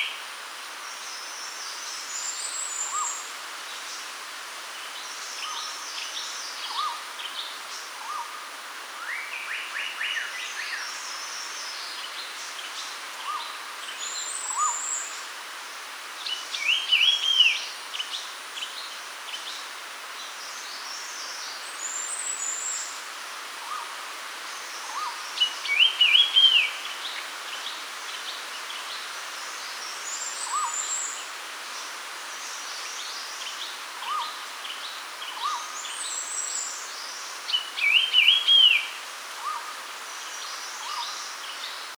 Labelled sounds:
Rufous-backed Sibia (Leioptila annectens)
- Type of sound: song